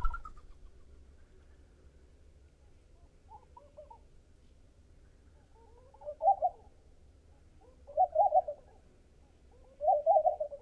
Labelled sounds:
Laughing Dove (Spilopelia senegalensis)
- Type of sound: song
- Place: Dhofar Governorate, Oman
- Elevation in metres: 440
- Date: 2018-11-20 08:53